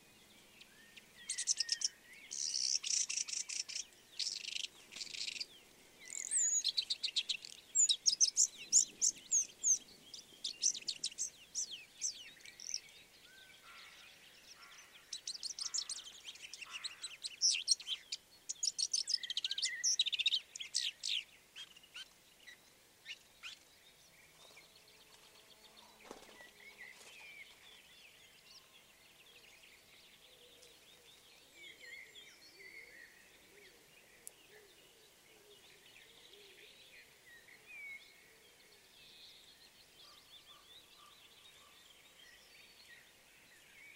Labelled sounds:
Red-backed Shrike (Lanius collurio)